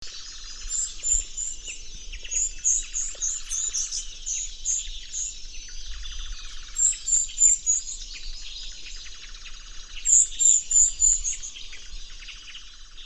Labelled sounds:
Common Jery (Neomixis tenella)
- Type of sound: song
- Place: Moramanga, Toamasina, Madagascar
- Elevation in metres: 950
- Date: 2010-11-22 07:00